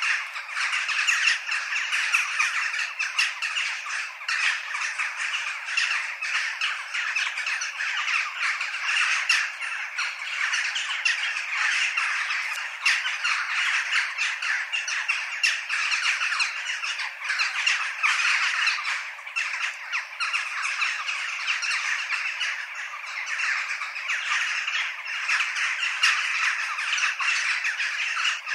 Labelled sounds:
Western Jackdaw (Coloeus monedula)
- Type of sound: call